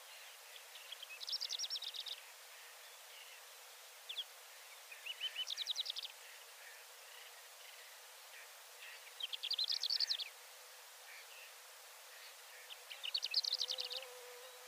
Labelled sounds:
Greater Short-toed Lark (Calandrella brachydactyla)
- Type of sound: call